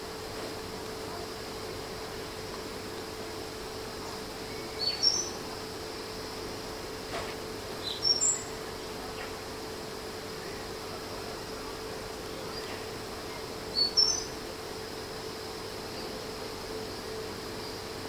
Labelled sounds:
Mistletoebird (Dicaeum hirundinaceum)
- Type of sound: call
- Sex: male
- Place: Old Boonjie Road, Topaz, Tablelands Regional, Queensland, Australia
- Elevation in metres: 800
- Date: 2020-11-15 07:00